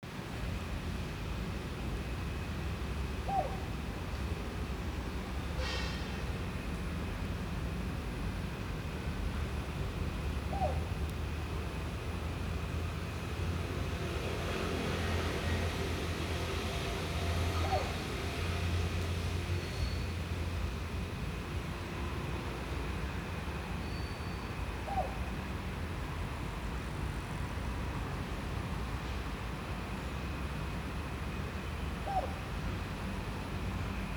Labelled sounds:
Collared Scops Owl (Otus lettia)
- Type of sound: song
- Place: Wenhua Park (near Chiayi), Chiayi City, Taiwan Province, Taiwan
- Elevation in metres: 30
- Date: 2020-09-10 23:50
- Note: Rec with Pixel 3 and it's internal microphone with RecForge app